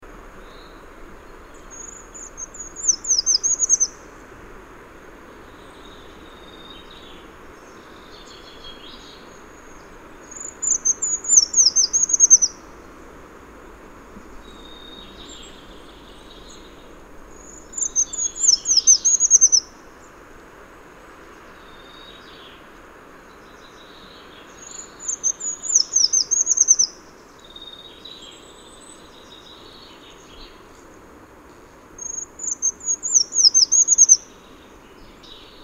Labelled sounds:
Eurasian Treecreeper (Certhia familiaris)
- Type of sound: song
- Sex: male
- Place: Stelvio National Park (near Cevo), Brescia, Lombardy, Italy
- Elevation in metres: 1200
- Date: 2014-05-16 11:00